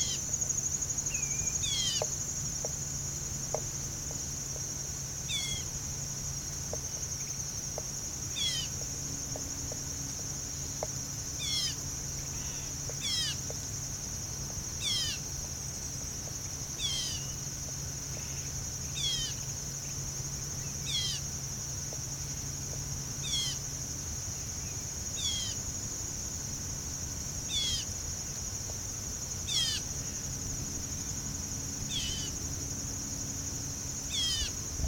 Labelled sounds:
Grey Catbird (Dumetella carolinensis)
- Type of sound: begging call